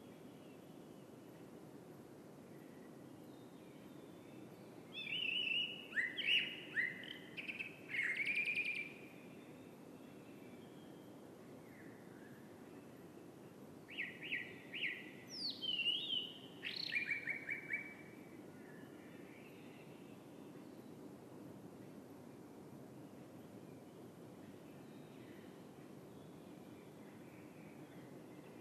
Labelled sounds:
Chinese Blackbird (Turdus mandarinus)